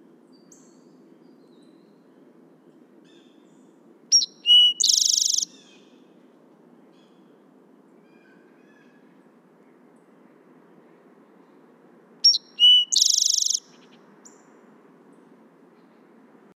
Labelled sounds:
Eastern Towhee (Pipilo erythrophthalmus)
- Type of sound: song